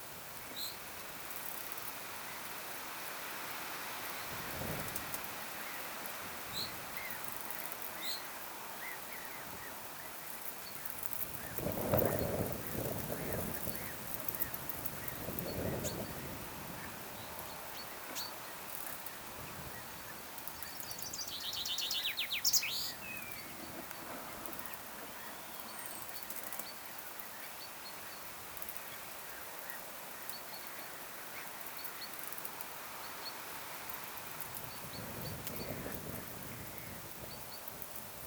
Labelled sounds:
Common Chaffinch (Fringilla coelebs)